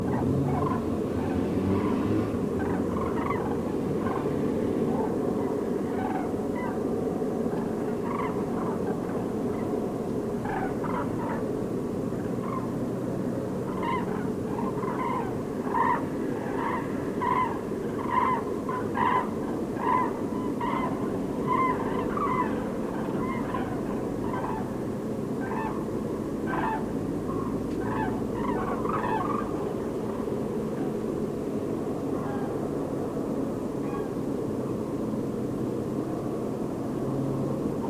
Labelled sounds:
Common Crane (Grus grus)
- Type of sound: call
- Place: Driel, Overbetuwe, Gelderland, Netherlands
- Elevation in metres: 10
- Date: 2018-03-05 23:16